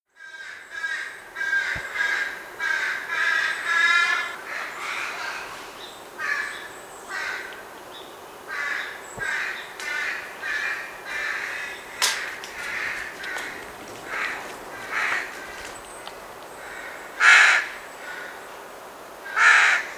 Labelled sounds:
American Crow (Corvus brachyrhynchos)
- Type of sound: begging call
- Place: Dungeness Recreation Area, Clallam County, Washington, United States
- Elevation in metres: 40
- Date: 2015-08-20 12:00